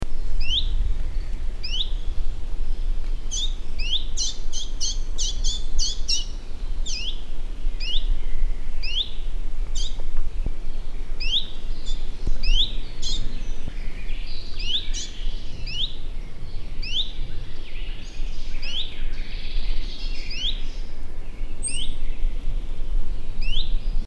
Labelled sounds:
Common Chiffchaff (Phylloscopus collybita)
- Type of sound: alarm call, call
- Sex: male
- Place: Zielonka Forest Landscape Park (near Zielonka), Wielkopolskie Voivodeship, Poland
- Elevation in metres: 120
- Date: 2013-05-19 09:30
- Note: Individual alarmed by a Common Cuckoo Cuculus canorus sitting in a tree